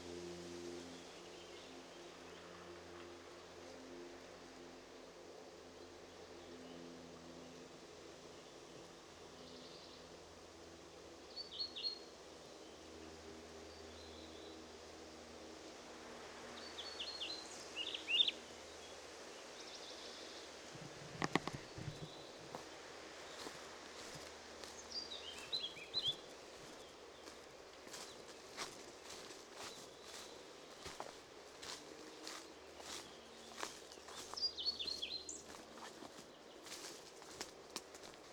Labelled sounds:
European Pied Flycatcher (Ficedula hypoleuca)
- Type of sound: song